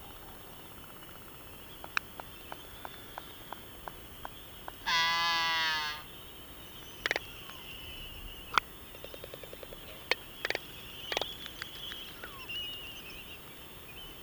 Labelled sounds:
Laysan Albatross (Phoebastria immutabilis)
- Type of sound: call